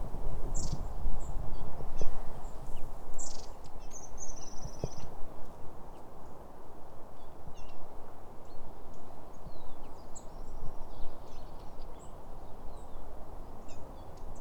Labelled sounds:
Long-tailed Tit (Aegithalos caudatus)